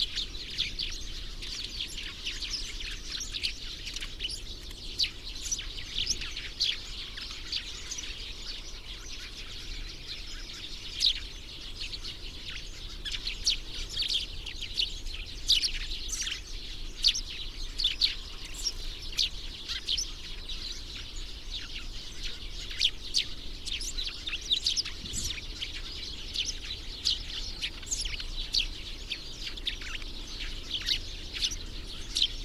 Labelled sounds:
Eurasian Tree Sparrow (Passer montanus)
- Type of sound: call